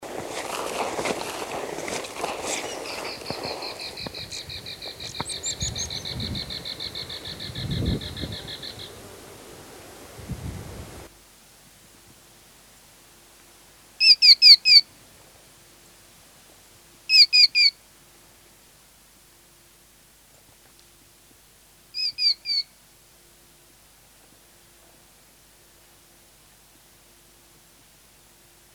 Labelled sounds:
Paramillo Tapaculo (Scytalopus canus)
- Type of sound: call, song
- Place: Antioquia: Páramo de Frontino camp 1, Colombia
- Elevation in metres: 3500
- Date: 2004-08-12 6:55
- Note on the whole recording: First 9 s natural, rest after playbackTape ref. B 604, 631-647